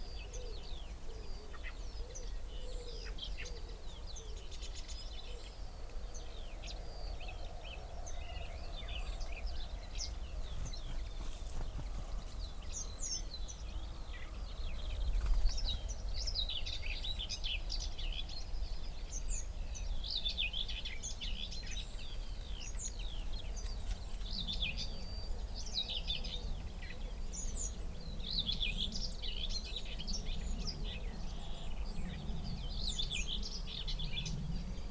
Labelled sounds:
Common Blackbird (Turdus merula)